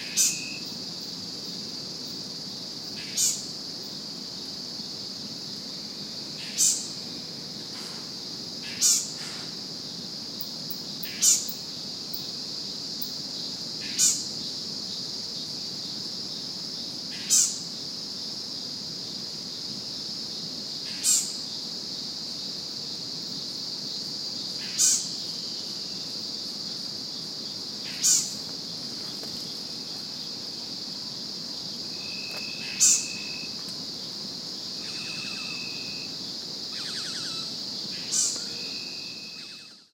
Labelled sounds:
House Wren (Troglodytes aedon)
- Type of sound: call